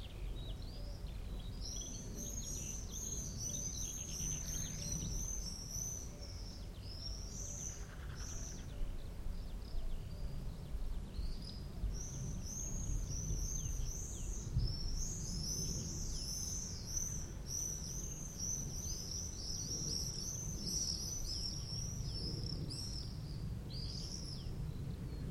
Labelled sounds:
Common Swift (Apus apus)
- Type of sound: song